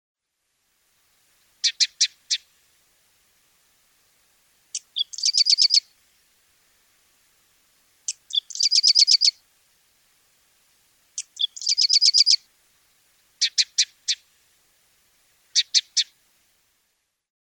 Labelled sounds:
Grass Wren (Cistothorus platensis)
- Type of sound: song
- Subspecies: platensis
- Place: Albufera Mar Chiquita, provincia Buenos Aires, Argentina